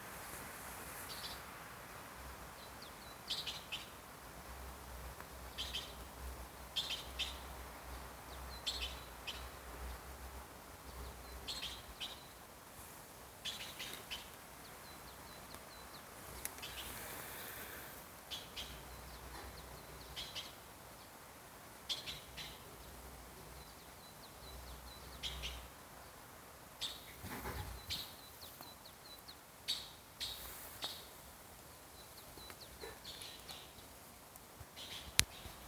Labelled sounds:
Chestnut-bellied Rock Thrush (Monticola rufiventris)
- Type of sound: call
- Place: Mukteshwar, Nainital, Uttarakhand, India
- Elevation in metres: 2300
- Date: 2018-10-18 06:30
- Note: A pair was seen early in the morning feeding off the roof of the nearby residential quarters. However, their vocalization could not be clearly visualised due to poor light. As the sound was coming from the general direction, assumed it was assumed that it was by the birds. In non-breeding seasons, the birds are recorded to be mostly silent but may utter harsh notes with one or two syllables